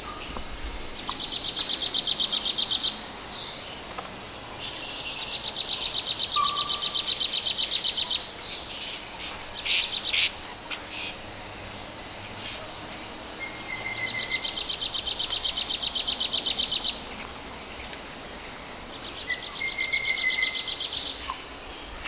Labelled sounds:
Black-eared Shrike-babbler (Pteruthius melanotis)
- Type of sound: song
- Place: Fraser's Hill, Pahang, Malaysia
- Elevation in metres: 1200
- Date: 2013-09-12 16:00